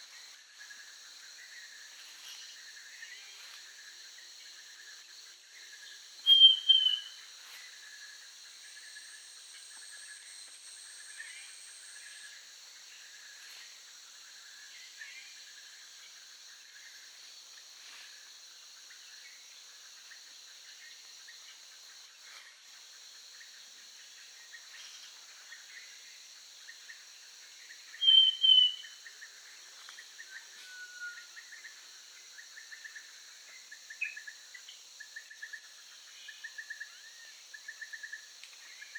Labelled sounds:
Green Hylia (Hylia prasina)
- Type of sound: song